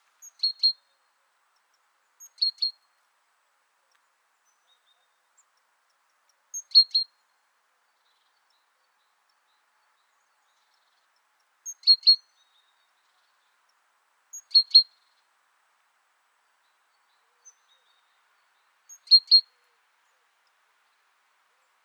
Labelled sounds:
Great Tit (Parus major)
- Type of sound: song
- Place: Münchenstein, Switzerland
- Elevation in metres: 260
- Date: 2016-02-07 15:00